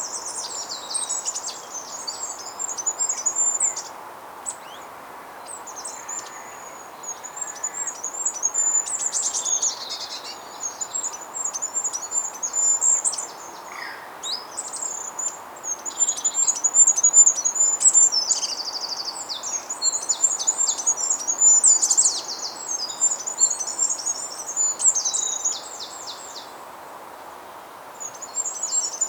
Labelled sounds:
Goldcrest (Regulus regulus)